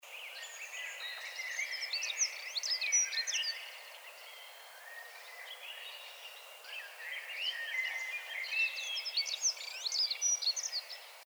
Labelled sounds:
Dunnock (Prunella modularis)
- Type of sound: song
- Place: Naturpark Stromberg-Heuchelberg, Baden-Württemberg, Germany
- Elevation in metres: 400
- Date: 2014-03-19
- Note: Sunset